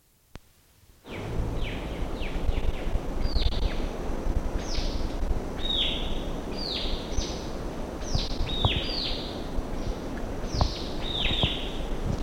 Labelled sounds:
White-capped Tanager (Sericossypha albocristata)
- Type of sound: song
- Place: Huila, San Agustín, Reserva Los Yalcones, Cerca a la casa de la Reserva, Colombia
- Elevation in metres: 2500
- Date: 2004-08-18 8:42